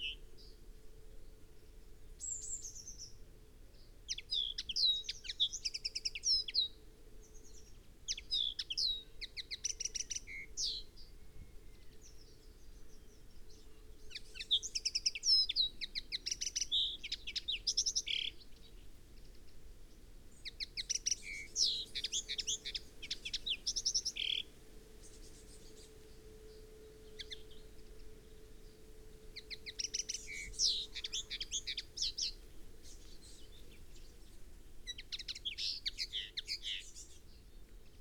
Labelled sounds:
Common Linnet (Linaria cannabina)
- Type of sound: song